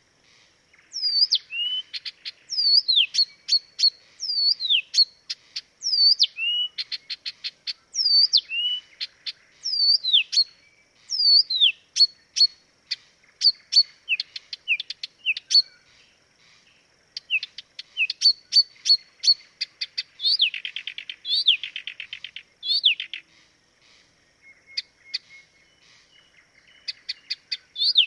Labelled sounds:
Blyth's Reed Warbler (Acrocephalus dumetorum)
- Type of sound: song